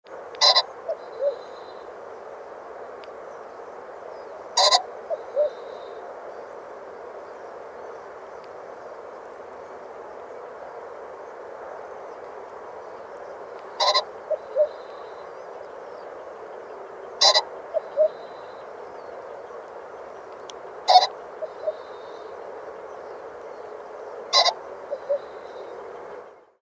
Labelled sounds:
Common Pheasant (Phasianus colchicus)
- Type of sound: song
- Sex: male
- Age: adult
- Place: Gmina Baranów (near Baranów), powiat grodziski, Mazowieckie, Poland
- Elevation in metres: 90
- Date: 2021-08-27 21:00